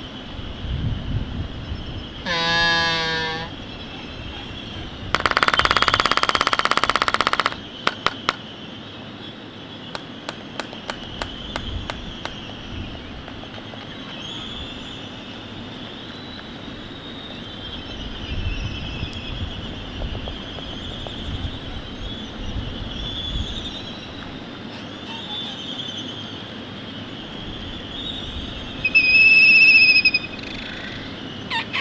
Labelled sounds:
Laysan Albatross (Phoebastria immutabilis)